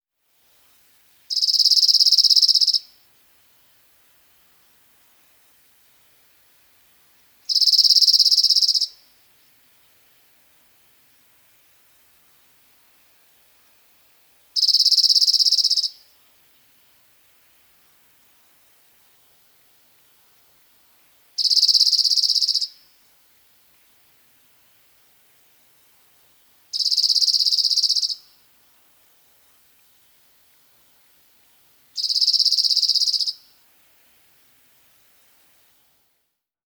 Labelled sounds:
Dark-eyed Junco (Junco hyemalis)
- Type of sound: song
- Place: Pt Loma, Silvergate Neighborhood, San Diego, San Diego County, California, United States
- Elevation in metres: 90
- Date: 2023-05-16 05:59